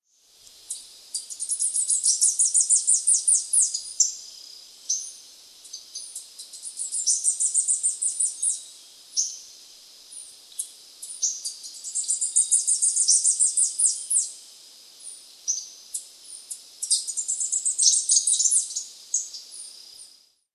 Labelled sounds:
Orange-eared Tanager (Chlorochrysa calliparaea)
- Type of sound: song